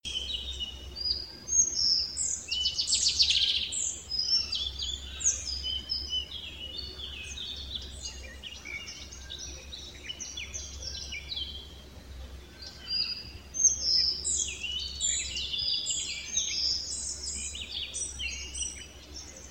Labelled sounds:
Collared Flycatcher (Ficedula albicollis)
- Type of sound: call, song
- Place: Klokočevik, Općina Garčin, Brodsko-posavska županija, Croatia
- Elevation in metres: 150
- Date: 2021-04-30 09:00